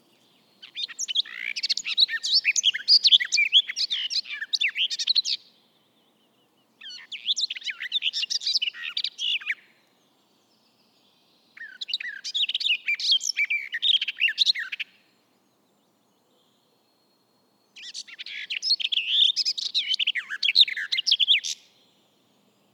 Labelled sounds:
Garden Warbler (Sylvia borin)
- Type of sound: song
- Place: Kniptjärn, Falun, Sweden
- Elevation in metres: 240
- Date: 2014-05-24 06:28
- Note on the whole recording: Song from a good singer in the edge of a thick forest. At low height in the bushes